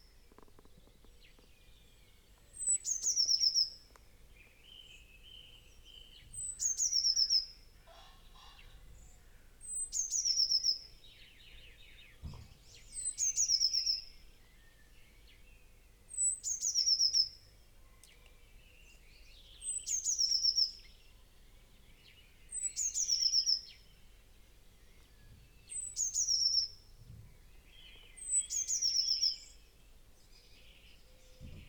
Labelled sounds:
Eurasian Blue Tit (Cyanistes caeruleus)
- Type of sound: call, song
- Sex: male
- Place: Ryedale District (near Helperthorpe), North Yorkshire, England, United Kingdom
- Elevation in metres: 80
- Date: 2013-05-13 05:07